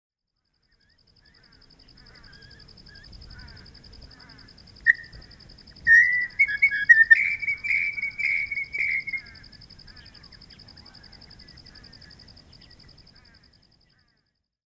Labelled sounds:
Spiny-cheeked Honeyeater (Acanthagenys rufogularis)
- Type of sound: song
- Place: Paroo Darling National Park, New South Wales, Australia
- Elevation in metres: 120
- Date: 2021-10-02 18:30